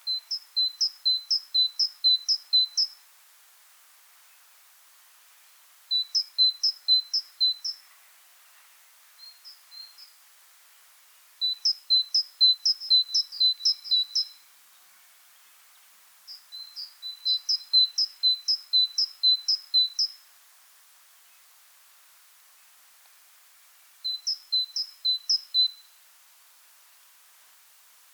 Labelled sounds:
Great Tit (Parus major)
- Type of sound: song